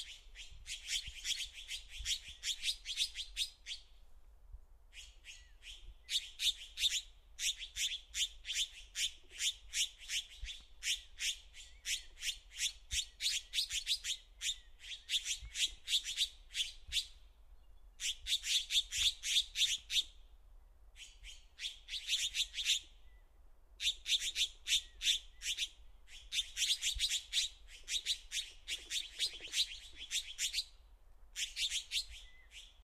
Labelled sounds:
Mexican Jay (Aphelocoma wollweberi)
- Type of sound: call